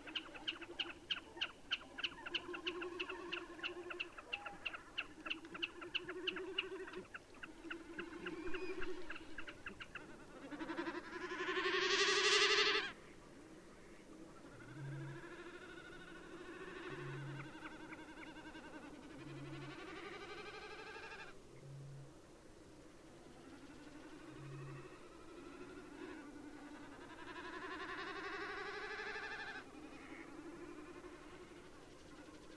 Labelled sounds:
Common Snipe (Gallinago gallinago)
- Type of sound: song